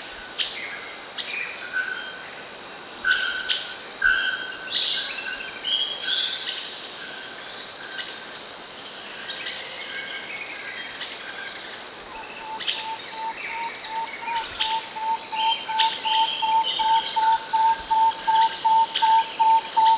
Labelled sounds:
Spotted Bamboowren (Psilorhamphus guttatus)
- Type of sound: song